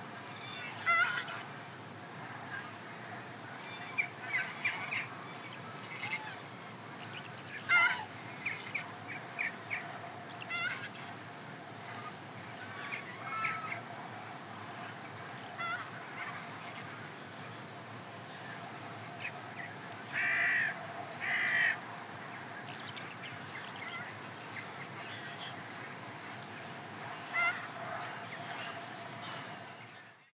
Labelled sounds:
Red-throated Pipit (Anthus cervinus)
- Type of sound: call